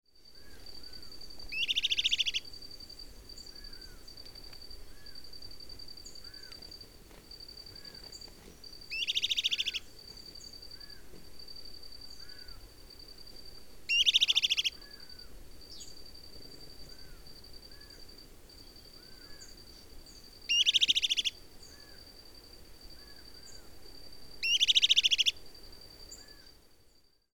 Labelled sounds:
Bran-colored Flycatcher (Myiophobus fasciatus)
- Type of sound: song
- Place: Boa Nova, Bahia, Brazil
- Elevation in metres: 1000
- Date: 2020-07-15 10:30